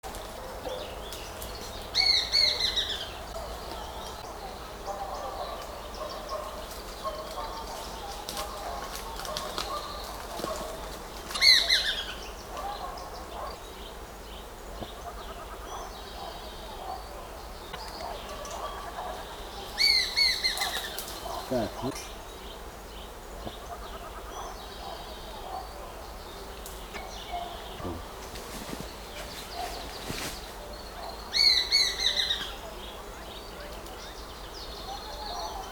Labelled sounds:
Japanese Sparrowhawk (Accipiter gularis)
- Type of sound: alarm call
- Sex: female
- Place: Sosnovka, Spasskiy rayon, Primorskiy kray, Russian Federation
- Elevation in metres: 70
- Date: 2016-05-28 10:00